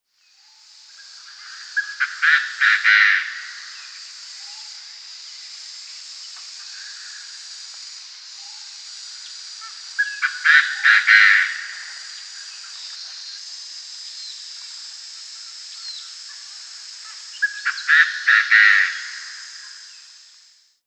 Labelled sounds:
Chinese Francolin (Francolinus pintadeanus)
- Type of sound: call
- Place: Tmat Boey, Preah Vihear Province, Cambodia
- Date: 2005-02-25